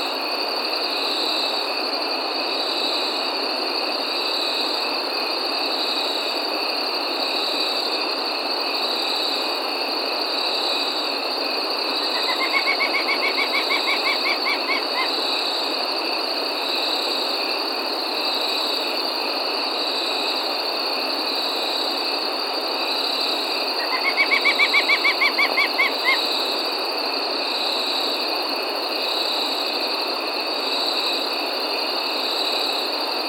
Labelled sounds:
Koepcke's Screech Owl (Megascops koepckeae)
- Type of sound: song